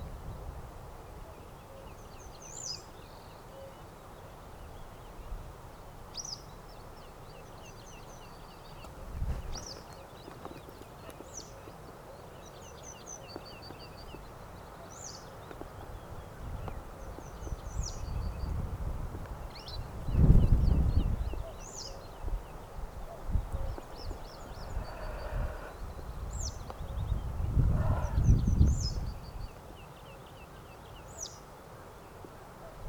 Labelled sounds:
Western Yellow Wagtail (Motacilla flava)
- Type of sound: song